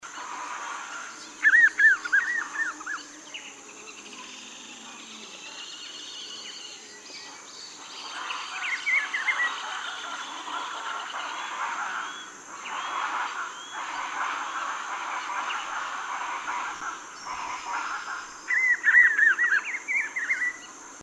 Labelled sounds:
Chaco Puffbird (Nystalus striatipectus)
- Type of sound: duet, song
- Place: Passo do Lontra, Pantanal de Miranda, MS, Brazil
- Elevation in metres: 90
- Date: 2000-01-15 7:53